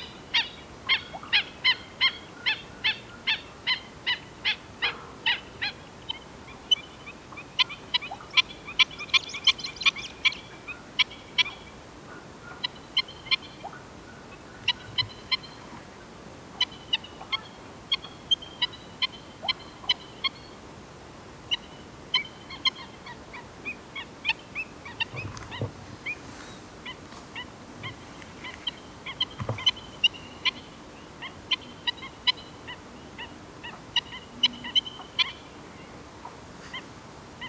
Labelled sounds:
Black-winged Stilt (Himantopus himantopus)